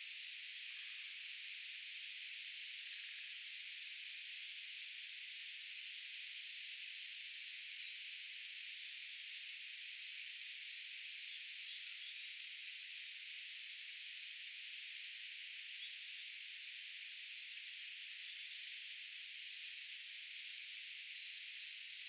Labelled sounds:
Eurasian Blue Tit (Cyanistes caeruleus)